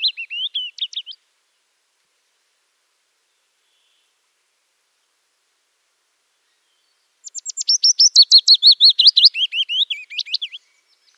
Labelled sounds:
Willow Warbler (Phylloscopus trochilus)
- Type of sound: song